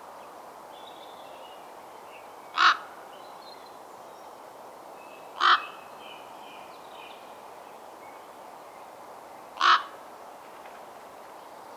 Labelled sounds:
Northern Raven (Corvus corax)